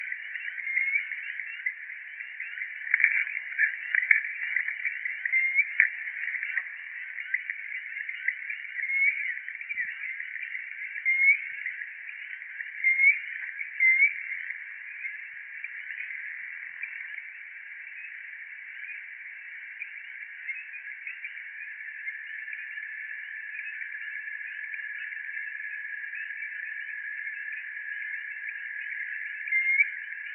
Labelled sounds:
Sora (Porzana carolina)
- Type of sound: call
- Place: South Kingstown, Washington County, Rhode Island, United States
- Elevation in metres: 30
- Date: 2015-04-25 19:30
- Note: Recorded with Canon EOS Rebel T3i built-in mic. Severely equalized for Sora's pitch amongst a deafening peeper chorus. Minor noise reduction done as well. Habitat: Freshwater marsh. Behaviour: Calling continuously from reeds for 10 minutes at 19:45. Conditions: Dusk, some clouds on horizon, cool (maybe 40 F). Half moon. No significant wind